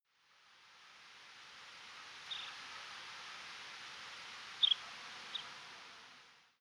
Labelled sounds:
Kentish Plover (Charadrius alexandrinus)
- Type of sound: flight call
- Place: Área Metropolitana de Sevilla (near Isla Mayor), Sevilla, Andalucía, Spain
- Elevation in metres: 0
- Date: 2018-08-07 06:44